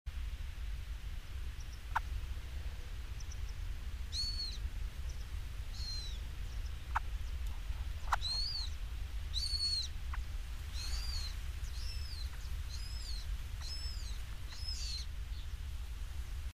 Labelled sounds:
Montagu's Harrier (Circus pygargus)
- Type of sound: call
- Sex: female, male
- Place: Sierra Norte de Sevilla (near Gerena), Sevilla, Andalucía, Spain
- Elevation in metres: 60
- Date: 2017-04-06